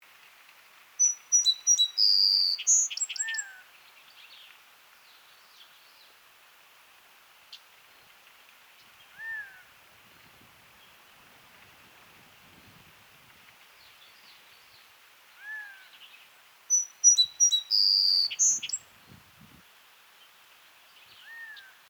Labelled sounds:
Song Sparrow (Melospiza melodia)
- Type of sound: song
- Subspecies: fallax
- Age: adult
- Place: Cibola National Wildlife Refuge (near Cibola), La Paz County, Arizona, United States
- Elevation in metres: 70
- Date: 2020-05-18 07:00
- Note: About 7m away in marshy irrigation canal